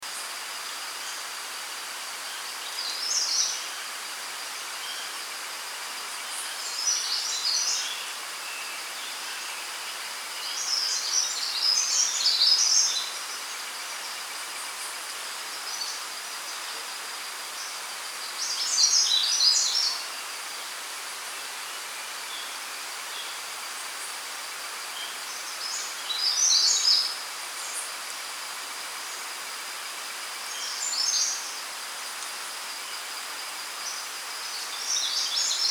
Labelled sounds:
Island Leaf Warbler (Phylloscopus poliocephalus)
- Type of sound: song
- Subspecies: becki
- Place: Chupukama Ridge Guadalcanal 1470m, Solomon Islands
- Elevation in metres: 1460
- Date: 2015-09-17 10:48